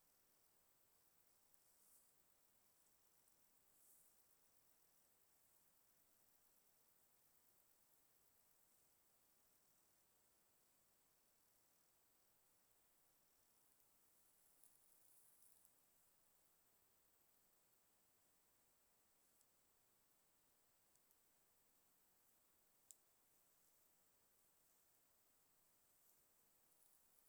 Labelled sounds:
Chorthippus binotatus
- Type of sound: calling song